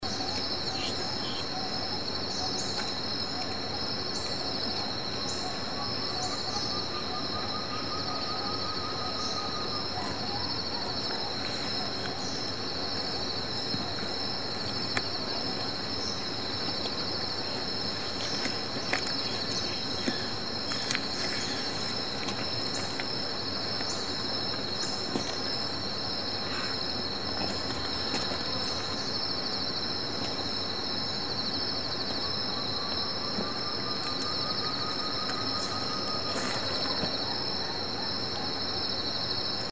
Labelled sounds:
Short-tailed Antthrush (Chamaeza campanisona)
- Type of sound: song
- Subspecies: columbiana
- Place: Vereda Agualinda, Mesetas, Meta, Colombia
- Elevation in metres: 950
- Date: 2023-05-13 06:30
- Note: Grabado con tascam, pulido de ruido en audition